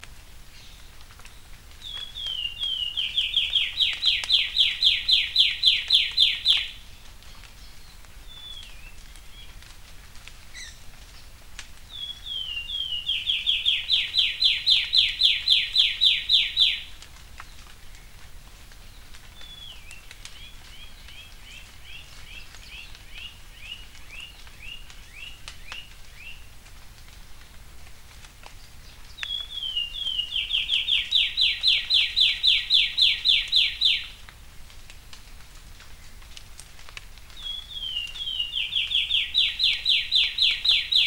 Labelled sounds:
Riverbank Warbler (Myiothlypis rivularis)
- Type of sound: song
- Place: Ubatuba - Folha Seca road, Sao Paulo, Brazil
- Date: 2004-07-23 06:30
- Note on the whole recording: ID certainty 100%. (Archiv. tape 322 side B track 31 seq. C)